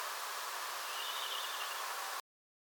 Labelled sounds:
Water Rail (Rallus aquaticus)
- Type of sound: nocturnal flight call
- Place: Arrondissement de Caen (near Feuguerolles-Bully), Calvados, Normandie, France
- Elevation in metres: 60
- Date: 2021-10-09 03:11